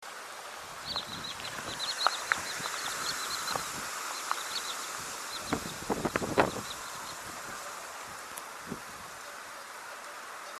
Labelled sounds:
Wood Sandpiper (Tringa glareola)
- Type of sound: flight call
- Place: Paul de Lagos, Lagos, Faro, Portugal
- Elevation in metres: 30
- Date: 2019-08-27 18:29